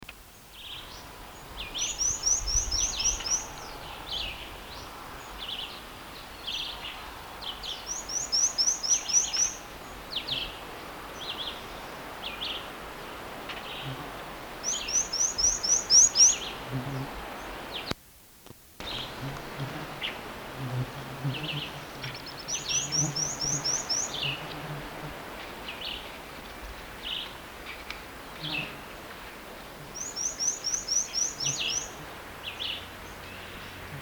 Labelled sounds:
Fawn-breasted Tanager (Pipraeidea melanonota)
- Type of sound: song
- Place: Santa Catarina; near Urubici, Brazil
- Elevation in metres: 1000
- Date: 1997-12-17